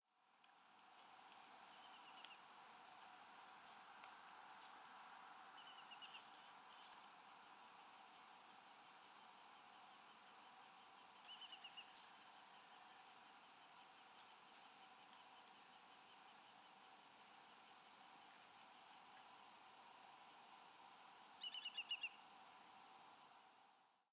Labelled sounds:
Eurasian Whimbrel (Numenius phaeopus)
- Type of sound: nocturnal flight call
- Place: Panazol, Haute-Vienne, Nouvelle-Aquitaine, France
- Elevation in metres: 300
- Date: 2021-08-11 00:17